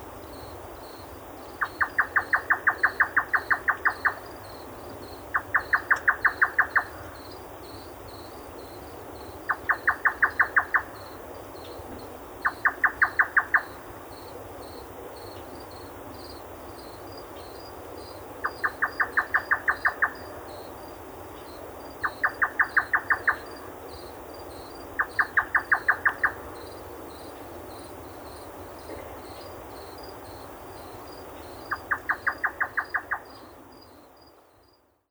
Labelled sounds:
Grey Nightjar (Caprimulgus jotaka)
- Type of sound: song